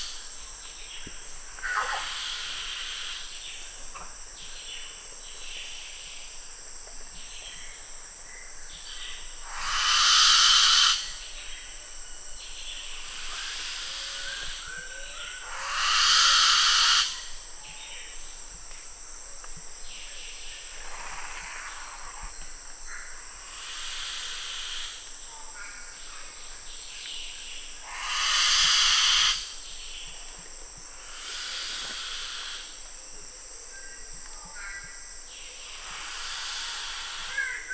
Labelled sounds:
Tan-capped Catbird (Ailuroedus geislerorum)
- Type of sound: song